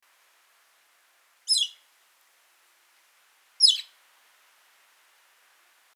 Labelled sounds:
Pearly-eyed Thrasher (Margarops fuscatus)
- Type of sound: song
- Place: Guana Island, Tortola, United Kingdom
- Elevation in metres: 20
- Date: 2013-10-16 09:02
- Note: A couple of song phrases from a Pearly-eyed Thrasher